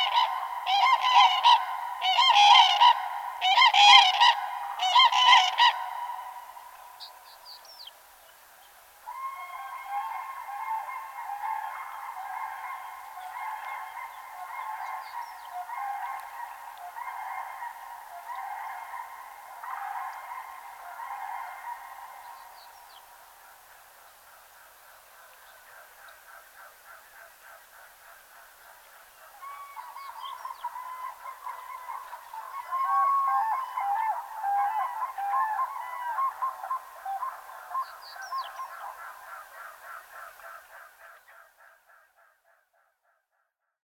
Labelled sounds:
Common Crane (Grus grus)